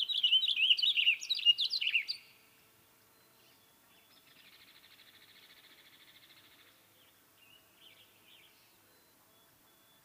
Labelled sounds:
Cassin's Finch (Haemorhous cassinii)
- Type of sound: song